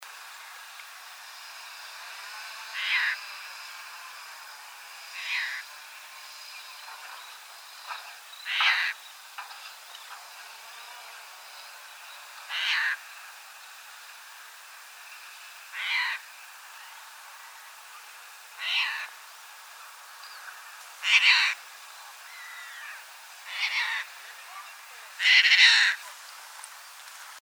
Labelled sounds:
Caspian Tern (Hydroprogne caspia)
- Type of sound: call, flight call
- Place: Świnoujście, West Pomeranian Voivodeship, Poland
- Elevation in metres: 0
- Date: 2021-08-12 09:00